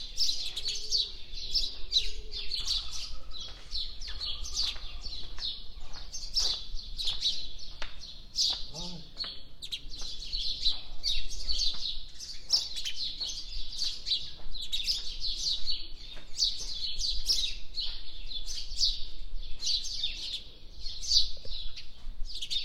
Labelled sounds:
House Sparrow (Passer domesticus)